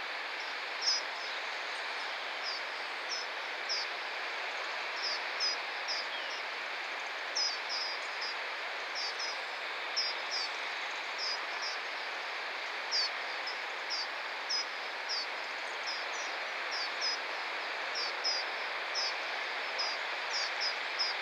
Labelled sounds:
Dunnock (Prunella modularis)
- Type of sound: call